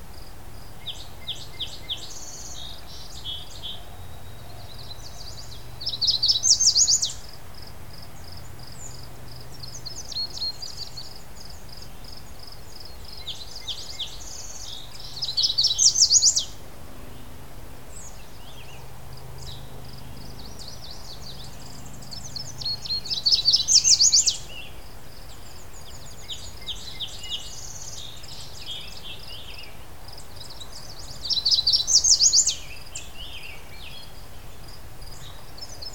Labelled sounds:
Chestnut-sided Warbler (Setophaga pensylvanica)
- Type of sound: song